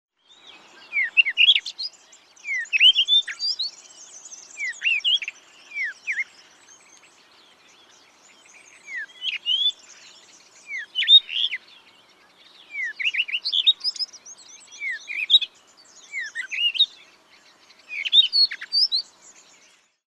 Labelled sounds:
Cape Robin-Chat (Cossypha caffra)
- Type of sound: song
- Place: Kirstenbosch Botanical Garden, Cape Town, Western Cape, South Africa
- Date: 2017-10-02 09:00